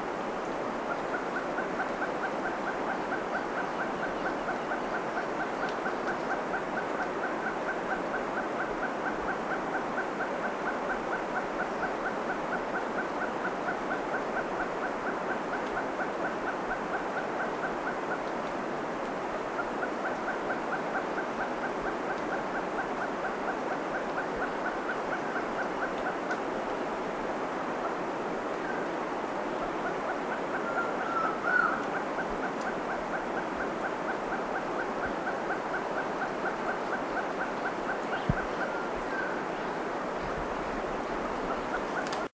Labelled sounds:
Utcubamba Tapaculo (Scytalopus intermedius)
- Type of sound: song